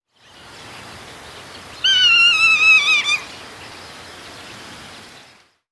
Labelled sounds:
Swainson's Hawk (Buteo swainsoni)
- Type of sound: call
- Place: Merced NWR, Merced County, California, United States
- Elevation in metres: 30
- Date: 2022-04-03 10:31
- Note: I saw an unidentified hawk join a soaring flock of 1/2 dozen Swainson's Hawks & one of them made this call